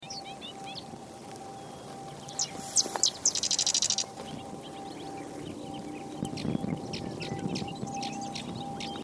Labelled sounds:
Sedge Wren (Cistothorus stellaris)
- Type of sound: song
- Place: Riverton Township (near Glyndon), Clay County, Minnesota, United States
- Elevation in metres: 300
- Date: 2021-05-16 10:30